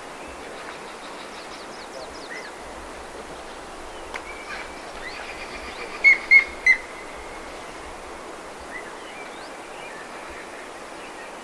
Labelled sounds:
Grey-headed Woodpecker (Picus canus)
- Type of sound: call